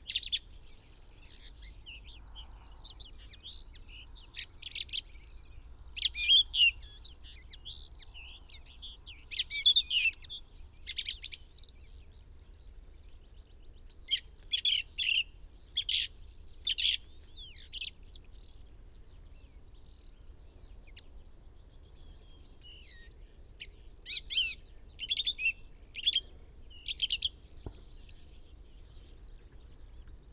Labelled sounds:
Song Thrush (Turdus philomelos)
- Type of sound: song